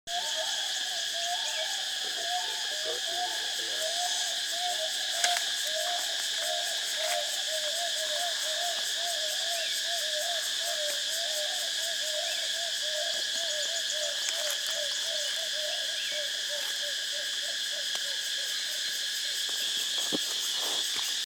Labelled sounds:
Giant Ibis (Pseudibis gigantea)
- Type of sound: song
- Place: Pring Thum, Choam Ksant, Preah Vihear Province, Cambodia
- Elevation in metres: 70
- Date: 2013-03-17 05:29